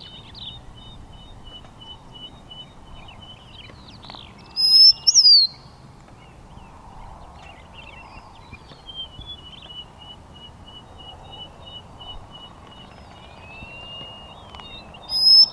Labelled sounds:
Rufous-naped Lark (Mirafra africana)
- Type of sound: call